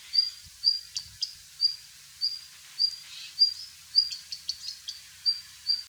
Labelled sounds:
Black Redstart (Phoenicurus ochruros)
- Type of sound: call
- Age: adult
- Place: Barèges, Hautes-Pyrénées, Occitanie, France
- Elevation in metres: 2100
- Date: 2020-07-24 13:47
- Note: From the Camera Nikon P900 (Native format m4a)